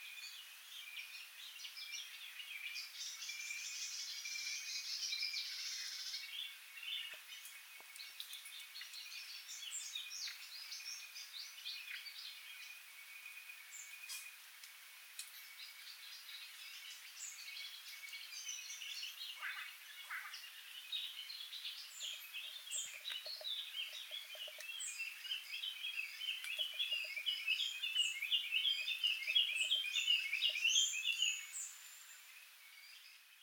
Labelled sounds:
Grey Longbill (Macrosphenus concolor)
- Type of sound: song